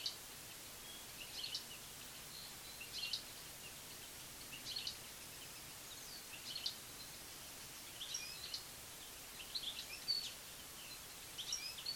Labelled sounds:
European Goldfinch (Carduelis carduelis)